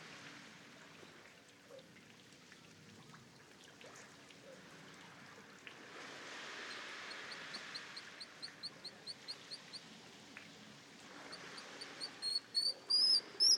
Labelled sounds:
Black Guillemot (Cepphus grylle)